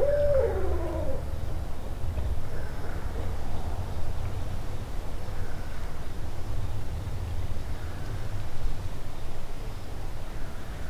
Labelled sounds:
Barred Owl (Strix varia)